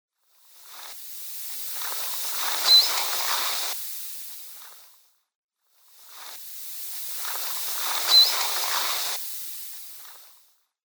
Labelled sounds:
Curve-billed Tinamou (Nothoprocta curvirostris)
- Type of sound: song
- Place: Pichincha: Loma Yanayacu Polylepis forest, Volcán Pichincha, Ecuador
- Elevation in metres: 3800